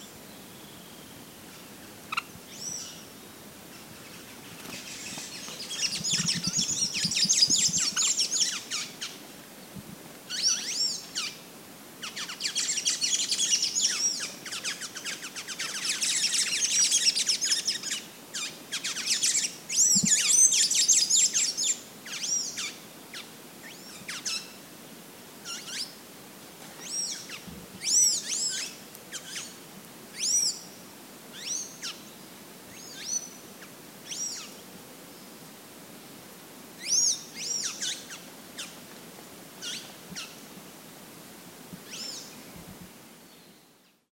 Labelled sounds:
Blue-grey Tanager (Thraupis episcopus)